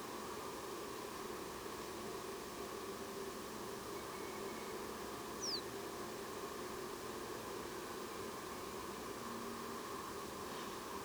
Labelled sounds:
Common Reed Bunting (Emberiza schoeniclus)
- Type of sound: nocturnal flight call
- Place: Premià de Mar, Spain
- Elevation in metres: 0
- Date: 2023-03-25 04:30